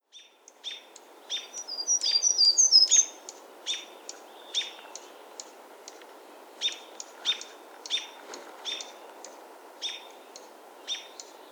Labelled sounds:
Hermit Warbler (Setophaga occidentalis)
- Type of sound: song
- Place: Haskell Peak Road, Tahoe National Forest (near Calpine), Sierra, California, United States
- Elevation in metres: 2100
- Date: 2013-06-14 11:04